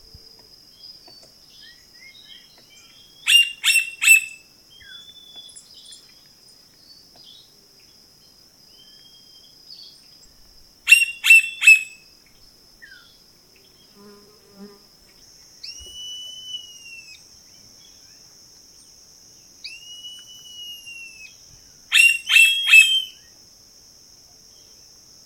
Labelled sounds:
Ochre-backed Woodpecker (Celeus ochraceus)
- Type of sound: song
- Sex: female
- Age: adult
- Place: Santa Rita do Novo Destino, Goiás, Chácara Jayrson, Brazil
- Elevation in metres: 500
- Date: 2021-01-01 7:22